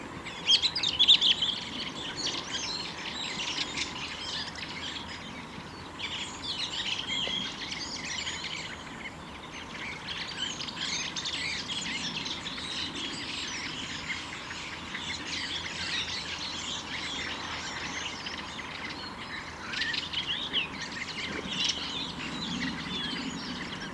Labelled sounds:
Redwing (Turdus iliacus)
- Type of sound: big flock, song
- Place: Moisson, Yvelines, Île-de-France, France
- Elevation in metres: 30
- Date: 2018-11-24 09:00